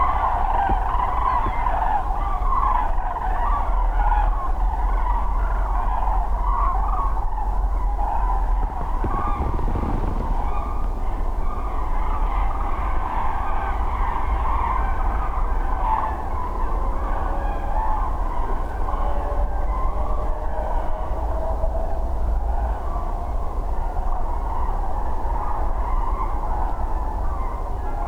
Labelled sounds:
Common Crane (Grus grus)
- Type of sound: flight call